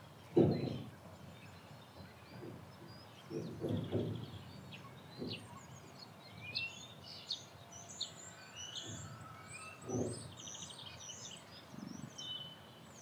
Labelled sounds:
Common Starling (Sturnus vulgaris)